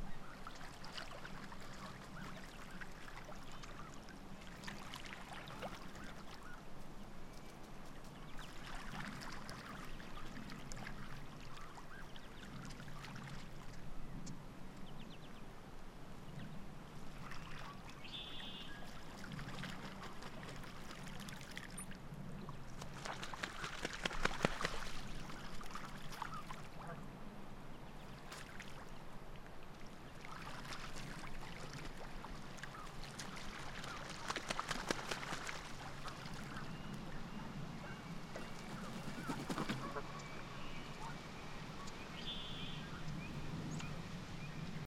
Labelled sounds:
Canada Goose (Branta canadensis)